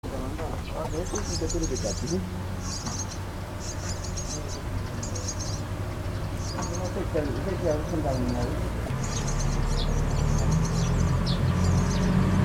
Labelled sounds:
Red-billed Starling (Spodiopsar sericeus)
- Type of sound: begging call
- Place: Khasan, Khasanskiy rayon, Primorskiy kray, Russian Federation
- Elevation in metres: 30
- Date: 2016-07-05 08:00